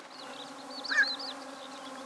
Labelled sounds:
Black-crowned Night Heron (Nycticorax nycticorax)
- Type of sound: call, flight call
- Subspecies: nycticorax
- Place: Peyia, Paphos, Cyprus
- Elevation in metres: 10
- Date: 2016-04-07 12:00